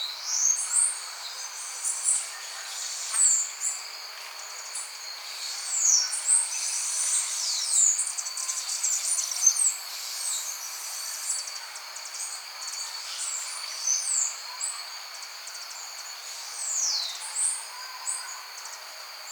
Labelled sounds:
Bananaquit (Coereba flaveola)
- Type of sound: song